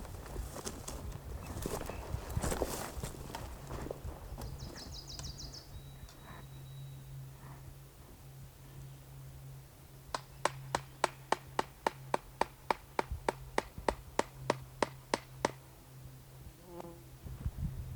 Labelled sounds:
White-throated Sparrow (Zonotrichia albicollis)
- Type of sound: song